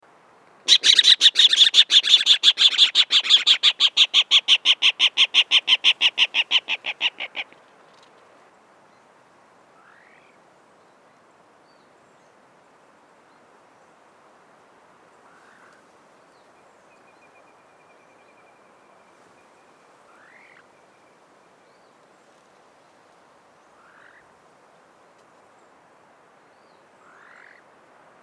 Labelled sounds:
Ecuadorian Rail (Rallus aequatorialis)
- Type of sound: song
- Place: Lago Llaviucu, El Cajas NP, Azuay, Ecuador
- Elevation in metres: 3200
- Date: 2018-04-06